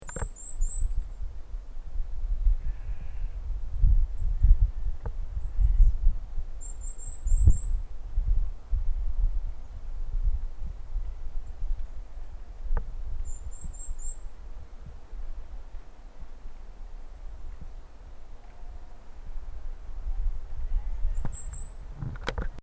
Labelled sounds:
Goldcrest (Regulus regulus)
- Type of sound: call
- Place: Sullom, Shetland Islands, Scotland, United Kingdom
- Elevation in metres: 30
- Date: 2019-09-06 12:00
- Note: Calls from bird in plantation